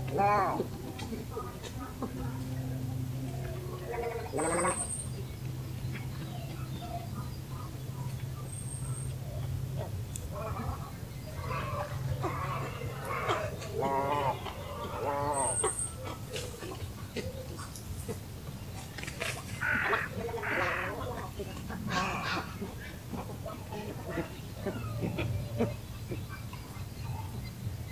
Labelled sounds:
Little Egret (Egretta garzetta)